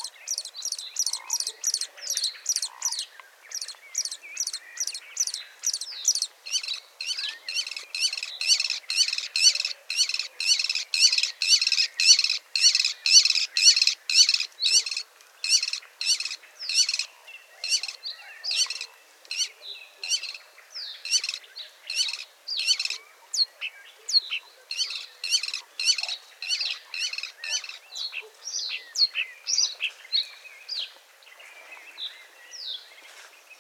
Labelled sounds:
Bluethroat (Luscinia svecica)